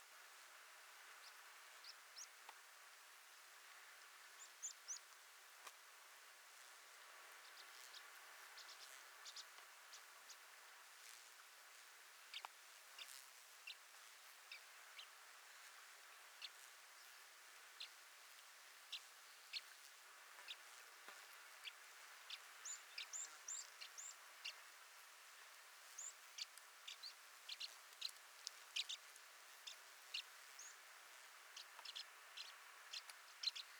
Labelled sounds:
European Rock Pipit (Anthus petrosus)